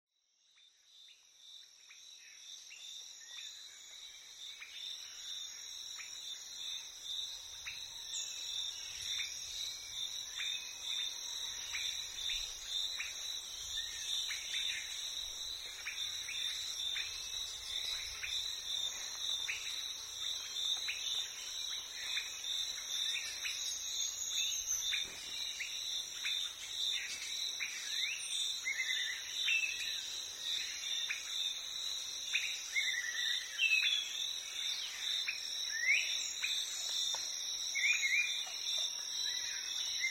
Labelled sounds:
White-throated Thrush (Turdus assimilis)
- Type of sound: song
- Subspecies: lygrus
- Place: Guatemala Los Tarrales, Guatemala
- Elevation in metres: 800
- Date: 2011-04-17 06:00